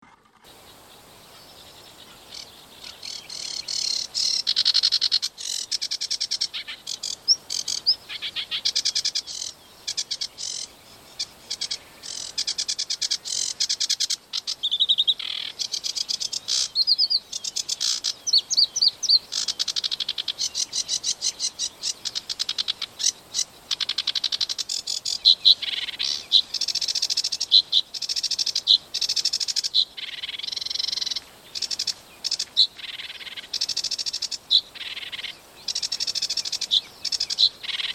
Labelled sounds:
Sedge Warbler (Acrocephalus schoenobaenus)
- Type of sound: song
- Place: Grmez, Lavrica, Ljubljansko barje, Ljubljana, Slovenia
- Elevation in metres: 280
- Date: 2020-05-05 10:30